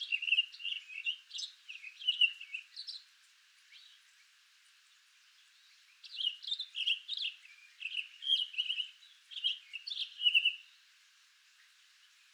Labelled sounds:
Townsend's Solitaire (Myadestes townsendi)